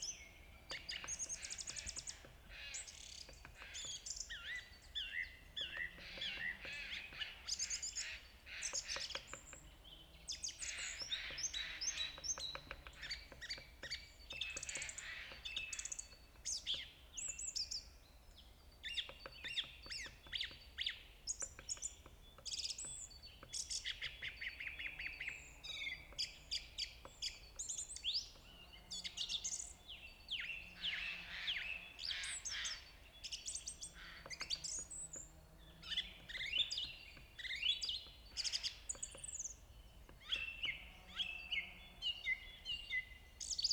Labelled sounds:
Song Thrush (Turdus philomelos)
- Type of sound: song